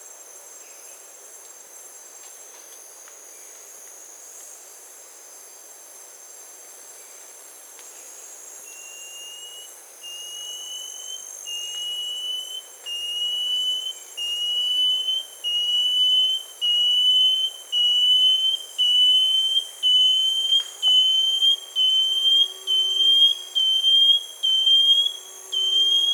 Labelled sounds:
Banded Antbird (Dichrozona cincta)
- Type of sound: song